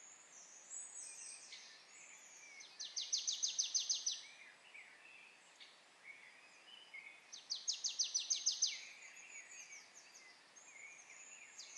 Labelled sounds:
Marsh Tit (Poecile palustris)
- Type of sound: song